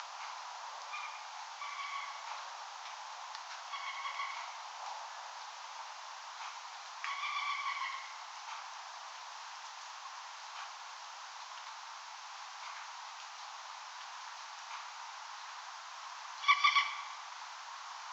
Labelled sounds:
Common Moorhen (Gallinula chloropus)
- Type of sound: flight call
- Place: tuin Guus, Laplacestraat Amsterdam, Netherlands
- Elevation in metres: -5
- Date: 2019-05-06 02:06
- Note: some high and low pass filter used. Recorded in an urban garden in Amsterdam-Watergraafsmeer (east part of the city), surrounded by houses of 10 meters high. The garden itself is at 5 meter below sea level